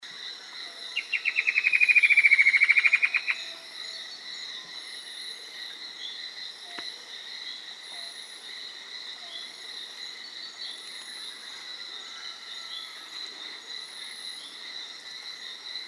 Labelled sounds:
Straight-billed Woodcreeper (Dendroplex picus)
- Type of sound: song
- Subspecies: peruvianus
- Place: Brazil Reserva Extrativista Alto Juruá. Foz do Breu, Brazil
- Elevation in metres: 230
- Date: 1999-09-11 05:30